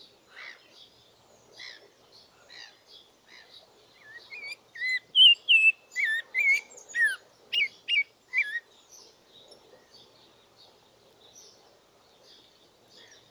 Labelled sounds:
Rufous-bellied Thrush (Turdus rufiventris)
- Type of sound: song